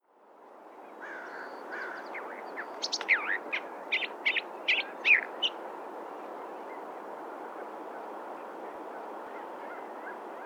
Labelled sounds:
California Thrasher (Toxostoma redivivum)
- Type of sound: song
- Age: adult
- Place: Morro Bay, San Luis Obispo County, California, United States
- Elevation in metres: 0
- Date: 2022-01-14 14:24